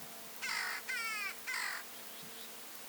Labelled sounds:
Carrion Crow (Corvus corone)
- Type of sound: call, nasal call
- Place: Davron, Yvelines, Île-de-France, France
- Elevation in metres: 110
- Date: 2020-04-09 07:00